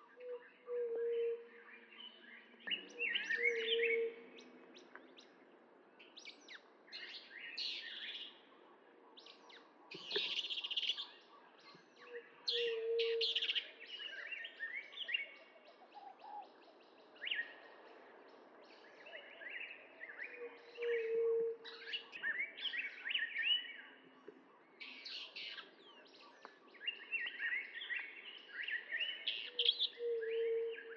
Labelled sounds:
White-tipped Dove (Leptotila verreauxi)
- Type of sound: song